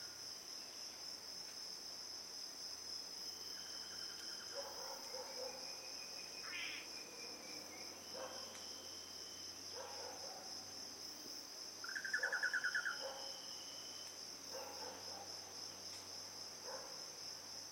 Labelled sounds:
Lance-tailed Manakin (Chiroxiphia lanceolata)